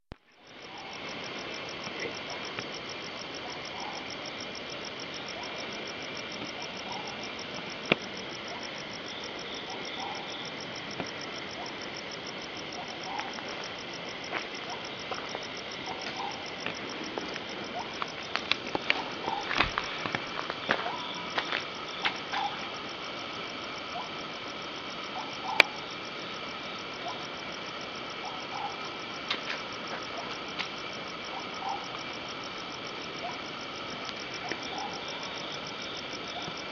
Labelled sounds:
Oriental Scops Owl (Otus sunia)
- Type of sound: call
- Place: Dandeli, Uttara Kannada, Karnataka, India
- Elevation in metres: 500
- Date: 2013-01-13 11:00
- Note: The recording was made as a video on a Nikon D 90 Camera. Was converted to MP3, Normalized, background noise reduced using a low pass filter and then the calls were amplified to suit the quality heard in the field. The call itself was coming from a distant place